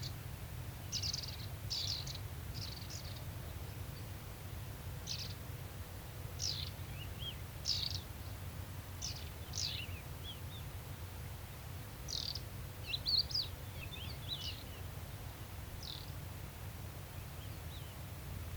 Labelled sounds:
Mediterranean Short-toed Lark (Alaudala rufescens)
- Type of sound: flight call
- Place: Alt Segura (near Cieza), Murcia, Región de Murcia, Spain
- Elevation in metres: 360
- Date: 2020-02-23 09:30